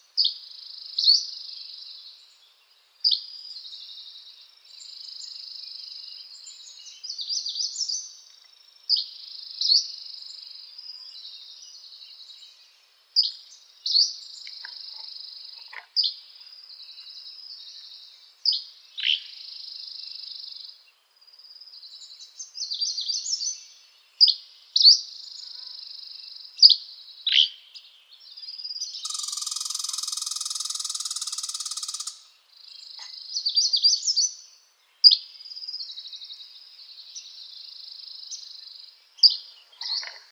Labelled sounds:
American Dusky Flycatcher (Empidonax oberholseri)
- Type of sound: dawn song